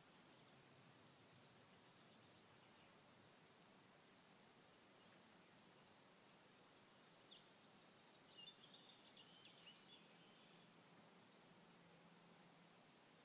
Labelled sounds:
Cirl Bunting (Emberiza cirlus)